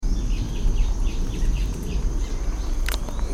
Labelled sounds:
Fuscous Flycatcher (Cnemotriccus fuscatus)
- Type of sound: call
- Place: Piracaia, São Paulo, Brazil
- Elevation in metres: 850
- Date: 2014-10-13 17:00